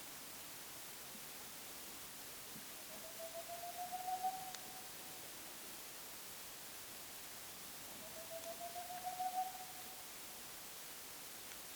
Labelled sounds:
Boreal Owl (Aegolius funereus)